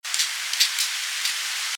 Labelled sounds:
Pied Imperial Pigeon (Ducula bicolor)
- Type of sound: call
- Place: West Coast Park, Singapore
- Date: 2020-03-18 11:05
- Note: Other calls uploaded at the same location on same day by me are all from the same flock of 10+ pigeons, but I am not sure if the same individual was the one calling. Very poor recordings of some dollarbird-like calls that were very intermittenly uttered by the birds, hence the extremely short sound clips